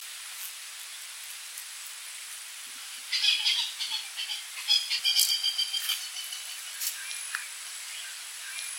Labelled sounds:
Wattled Jacana (Jacana jacana)
- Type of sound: call
- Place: Kourou, Guatemala, French Guiana
- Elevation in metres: 10
- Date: 2018-11-30 10:00